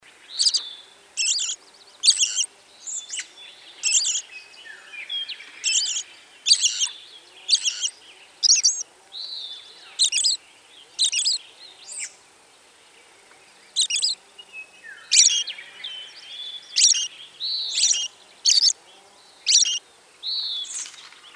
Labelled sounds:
American Robin (Turdus migratorius)
- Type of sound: song
- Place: Carman Valley, Sierra County, California, United States
- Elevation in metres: 1500
- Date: 2000-06-14 07:47
- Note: had been singing normal song shortly before